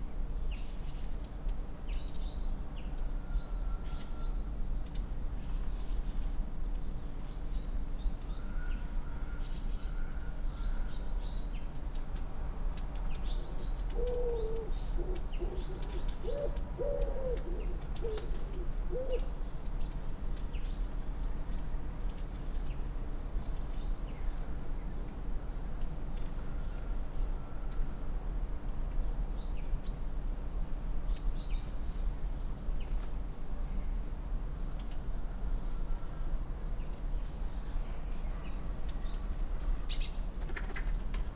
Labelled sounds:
Long-tailed Tit (Aegithalos caudatus)
- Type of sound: call